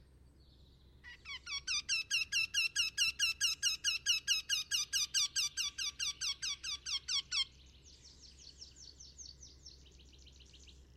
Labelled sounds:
Eurasian Wryneck (Jynx torquilla)
- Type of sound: song
- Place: Vänersborg Municipality, Västra Götalands län, Sweden
- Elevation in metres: 50
- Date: 2020-04-22 12:00